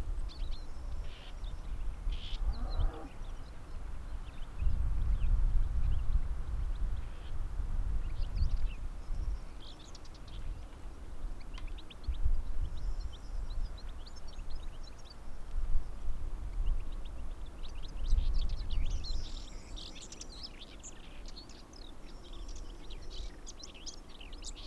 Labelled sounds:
Common Whitethroat (Curruca communis)
- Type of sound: song